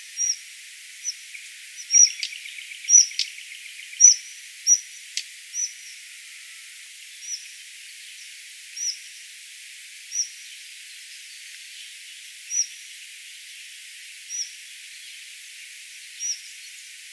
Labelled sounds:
Madagascar Stonechat (Saxicola sibilla)
- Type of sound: call, song
- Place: Moramanga, Toamasina, Madagascar
- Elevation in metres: 950
- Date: 2015-11-12 06:30